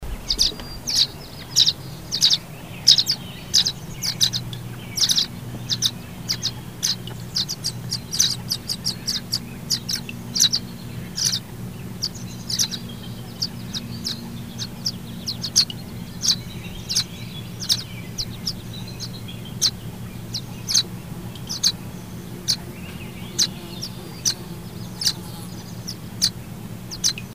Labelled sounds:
Violet-green Swallow (Tachycineta thalassina)
- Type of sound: adult and fledglings together, call
- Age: adult, nestling
- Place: Camano Island, Island County, Washington, United States
- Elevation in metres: 120
- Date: 2018-06-17 20:30
- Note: slightly over 1 month we have been monitoring a make and female violet-green swallow creating a nest under our roof. Today the fledglings hatched. Adult (female) can be heard along with fledglings. We witnessed her under rooftop, then began recording at close range (within a few feet probably 1 meter). Use a Zoom H4n recorder and a 2 meter monopod